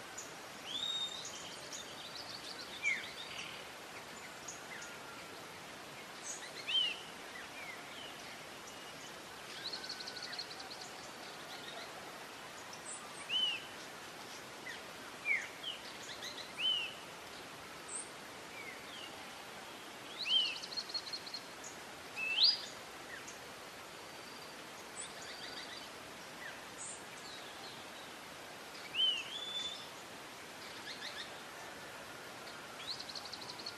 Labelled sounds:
Smoke-colored Pewee (Contopus fumigatus)